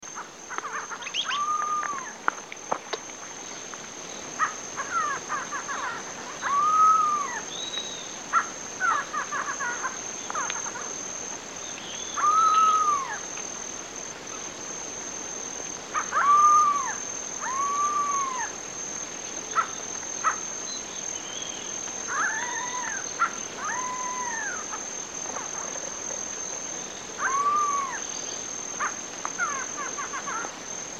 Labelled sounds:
Collared Antshrike (Thamnophilus bernardi)
- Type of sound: song
- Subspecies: bernardi
- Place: Reserva Militar Arenillas, El Oro, Ecuador
- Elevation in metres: 50
- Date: 2010-08-04 7:00